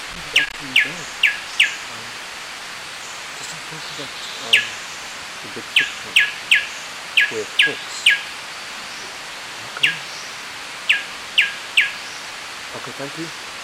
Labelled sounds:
Pin-striped Tit-Babbler (Mixornis gularis)
- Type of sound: call
- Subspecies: connectens
- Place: Bukit Larut, Taiping, Perak, Malaysia
- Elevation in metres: 60
- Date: 2013-09-02 07:30